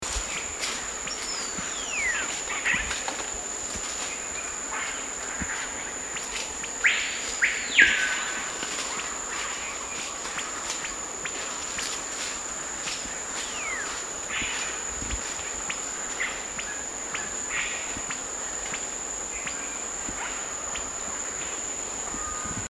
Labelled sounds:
Black Curassow (Crax alector)
- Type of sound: song
- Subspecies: erythrognatha
- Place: Amajari, State of Roraima, Brazil
- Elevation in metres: 130
- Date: 2019-02-05 07:00